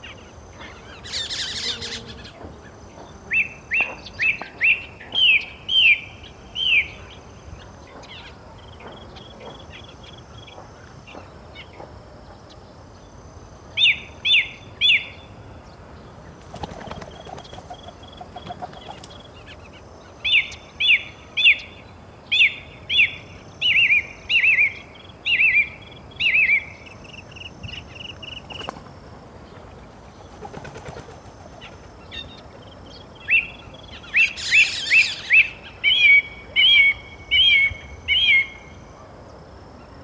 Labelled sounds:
White-collared Blackbird (Turdus albocinctus)
- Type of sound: song